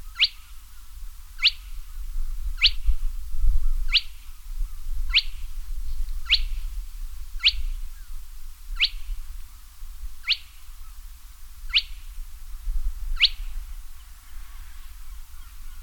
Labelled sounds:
Spotted Crake (Porzana porzana)
- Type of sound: song